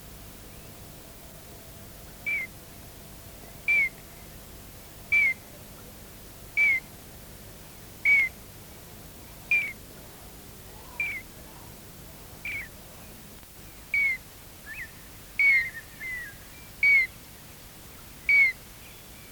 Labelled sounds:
Collared Crescentchest (Melanopareia torquata)
- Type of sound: song